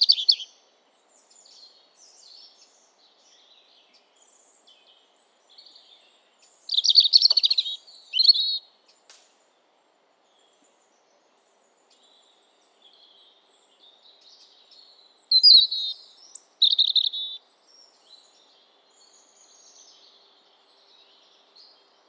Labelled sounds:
European Robin (Erithacus rubecula)